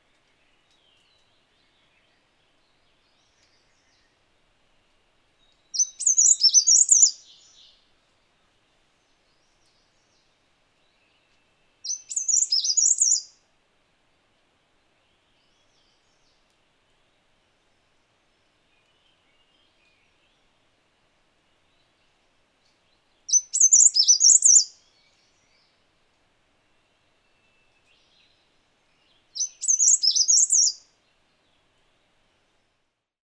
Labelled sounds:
Grey-hooded Warbler (Phylloscopus xanthoschistos)
- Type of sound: song